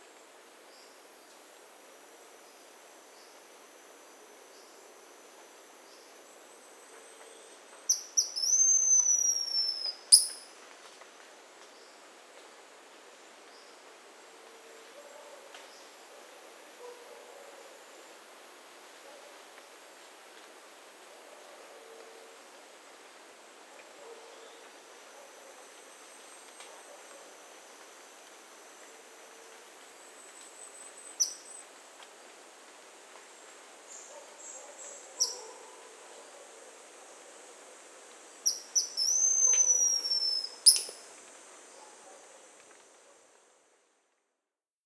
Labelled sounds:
Red-capped Manakin (Ceratopipra mentalis)
- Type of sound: song